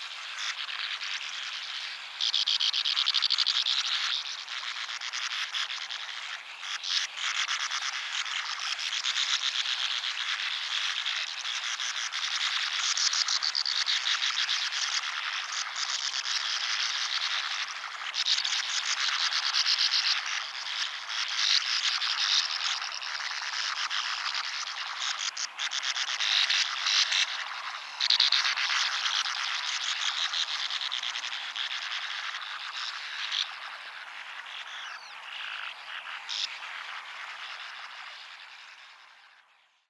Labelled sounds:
Sand Martin (Riparia riparia)